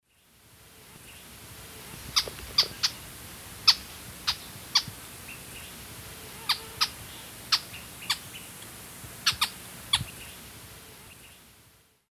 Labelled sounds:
Slaty Spinetail (Synallaxis brachyura)
- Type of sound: call
- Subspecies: chapmani
- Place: Manabí: Río Ayampe, Ecuador
- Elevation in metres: 100